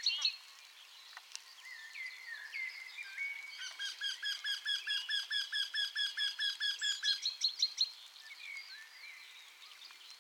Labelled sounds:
Eurasian Wryneck (Jynx torquilla)
- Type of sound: song